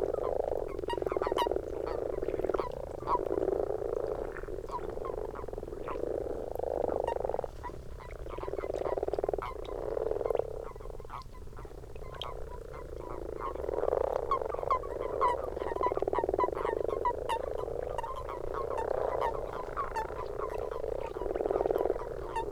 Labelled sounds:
Common Frog (Rana temporaria)
- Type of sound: advertisement call